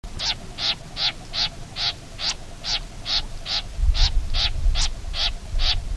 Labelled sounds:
Grass Wren (Cistothorus platensis)
- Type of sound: call
- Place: Along Road 40 on Salta / Tucumán border, Argentina
- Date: 1997-09-22